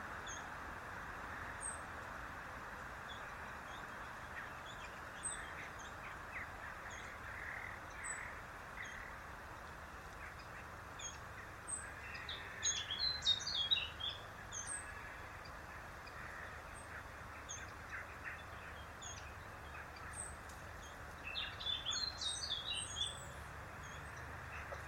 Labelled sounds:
Eurasian Blackcap (Sylvia atricapilla)
- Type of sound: call